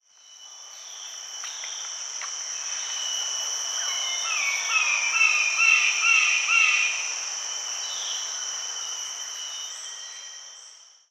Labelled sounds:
Checker-throated Woodpecker (Chrysophlegma mentale)
- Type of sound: song
- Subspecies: humii
- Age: adult
- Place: Krau Wildlife Reserve, Malaysia
- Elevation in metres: 240
- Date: 2019-12-21 10:00